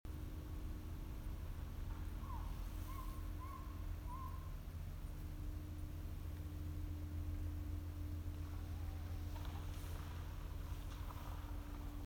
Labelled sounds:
Eastern Screech Owl (Megascops asio)
- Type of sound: call
- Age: nestling
- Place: Cape Cod (near Mashpee), Barnstable County, Massachusetts, United States
- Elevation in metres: 0
- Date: 2021-06-25 20:45
- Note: Heard unusual sounds and looked up to see an immature Eastern Screech Owl perched on a wire calling. Subsequently another immature started vocalizing fifty feet away. Finally an adult flew in and softly whinnied